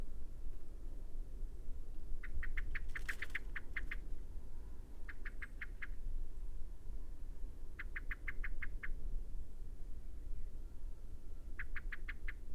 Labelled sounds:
Common Blackbird (Turdus merula)
- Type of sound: call
- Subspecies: merula
- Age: adult
- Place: Ryedale District, (near West Lutton), North Yorkshire, England, United Kingdom
- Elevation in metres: 90
- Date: 2019-12-26 08:31
- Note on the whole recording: Blackbird call ... parabolic ... not filtered ... background noise